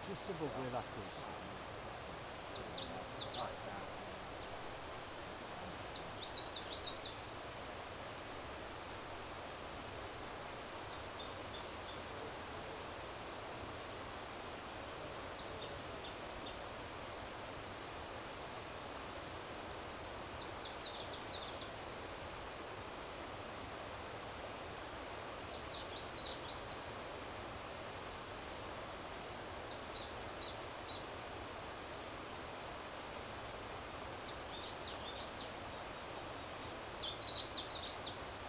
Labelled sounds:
Alström's Warbler (Phylloscopus soror)
- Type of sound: song